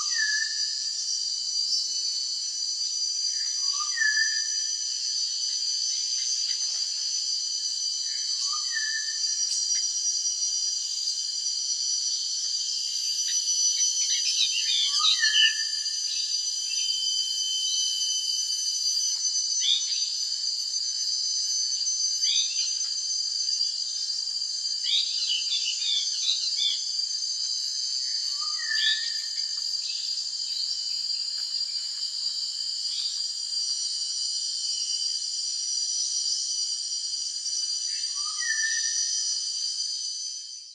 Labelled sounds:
Dark-throated Oriole (Oriolus xanthonotus)
- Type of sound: song